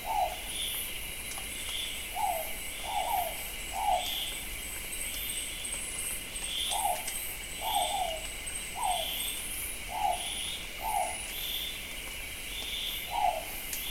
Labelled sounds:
Papuan Boobook (Ninox theomacha)
- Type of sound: song